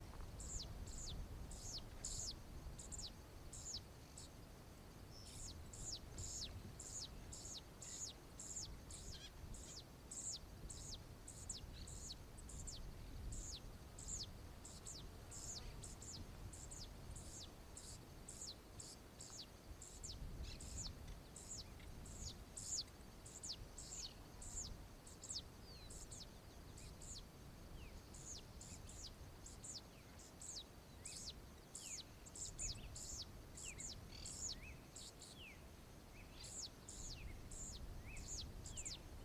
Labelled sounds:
Grassland Yellow Finch (Sicalis luteola)
- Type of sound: alarm call, call
- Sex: male
- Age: adult
- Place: Primero de Mayo, Uruguay, Entre Ríos, Argentina
- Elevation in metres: 40
- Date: 2022-10-10 18:00